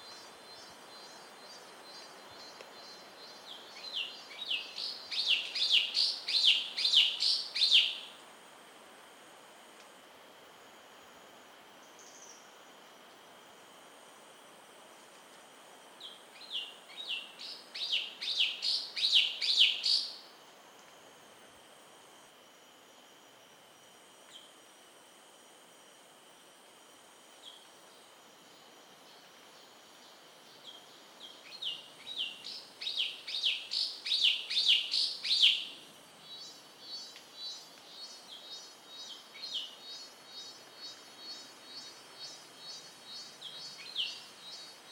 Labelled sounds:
Yellow-green Grosbeak (Caryothraustes canadensis)